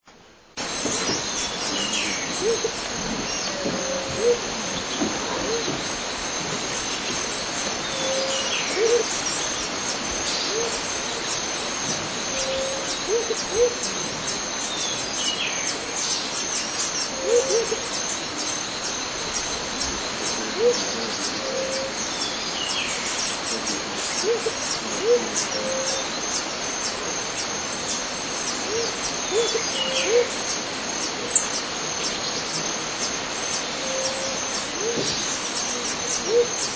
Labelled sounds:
Trinidad Motmot (Momotus bahamensis)
- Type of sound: song
- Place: Asa Wright Nature Center, Trinidad & Tobago
- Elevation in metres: 440
- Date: 2002-11-23 06:00